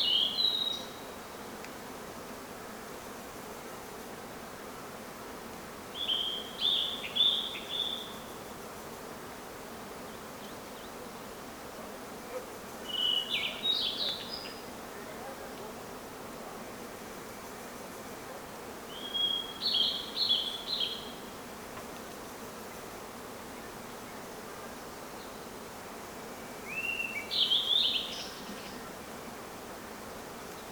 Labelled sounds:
Yellow-rumped Flycatcher (Ficedula zanthopygia)
- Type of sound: song